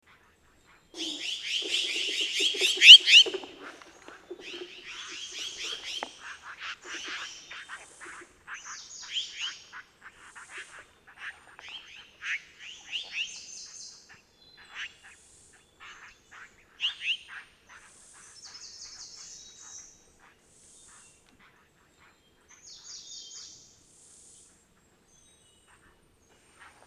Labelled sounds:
Transvolcanic Jay (Aphelocoma ultramarina)
- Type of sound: call
- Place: Volcan Nieve, Jalisco, Mexico
- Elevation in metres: 3000
- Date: 2015-05-30 09:30
- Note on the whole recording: two call types from a flock of 10-15 birds moving high through tall pine-oak woodland, in response to playback